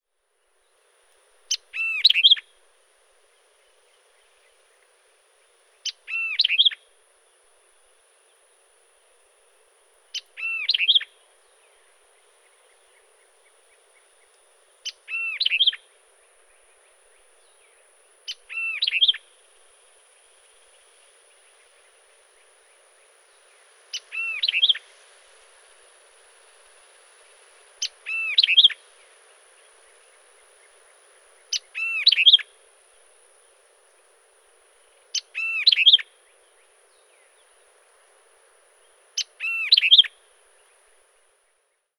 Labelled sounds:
White-eyed Vireo (Vireo griseus)
- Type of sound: song
- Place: Welder Wildlife Refuge, San Patricio County, Texas, United States
- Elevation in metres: 12
- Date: 2008-05-29 18:18